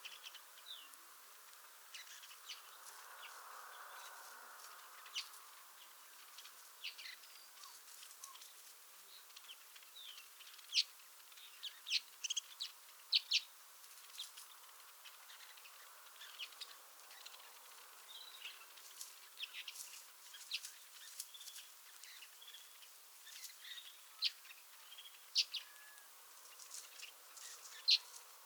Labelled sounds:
Snow Bunting (Plectrophenax nivalis)
- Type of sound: alarm call, call, flight call
- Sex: male
- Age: adult
- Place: Straumsbukta SNI, Norway
- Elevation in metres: 10
- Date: 2020-04-02 12:00
- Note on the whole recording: Telinga MK2, MIXPRE3 II feeding flock ab. 50 birds recorded in 32bit float file. Edited in Audition and Audacity